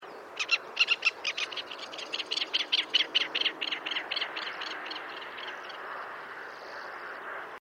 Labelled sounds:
Great Spotted Cuckoo (Clamator glandarius)
- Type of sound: alarm call, flight call
- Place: Timoneda d'Alfés, Lleida, Catalonia, Spain
- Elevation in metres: 190
- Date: 2013-03-25 09:08